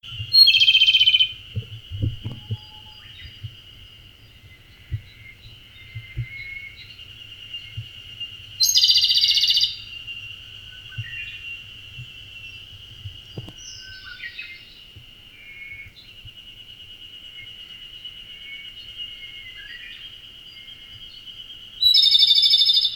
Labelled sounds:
Japanese Robin (Larvivora akahige)
- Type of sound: song
- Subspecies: akahige
- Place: Kōshū-shi, Yamanashi-ken, Japan
- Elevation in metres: 1500
- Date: 2016-06-14 08:30